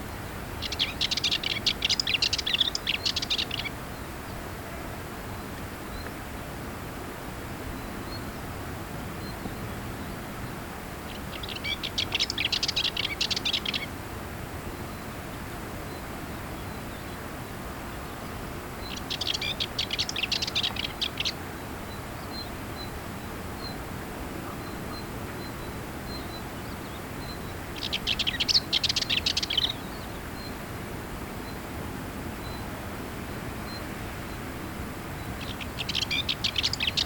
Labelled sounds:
Cyprus Warbler (Curruca melanothorax)
- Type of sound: song
- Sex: male
- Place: Cape Greco, Famagusta, Cyprus
- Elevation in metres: 30
- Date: 2013-04-05 18:34